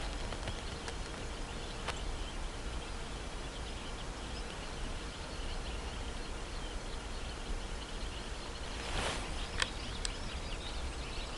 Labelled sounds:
European Goldfinch (Carduelis carduelis)
- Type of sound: call
- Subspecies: carduelis
- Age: adult
- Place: Gmina Kęty (near Kęty), Powiat oświęcimski, Małopolskie, Poland
- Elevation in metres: 280
- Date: 2022-01-23 14:40